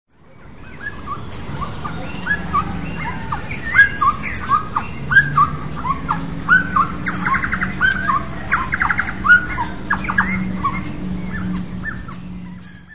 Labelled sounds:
Rufous-backed Wren (Campylorhynchus capistratus)
- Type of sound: song
- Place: La Cañada, Monte Tabor, Managua, Nicaragua
- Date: 2003-06-13